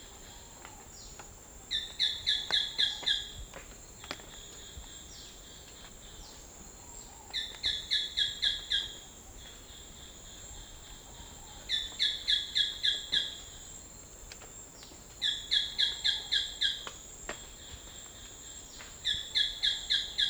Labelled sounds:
Western Woodhaunter (Automolus virgatus)
- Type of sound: song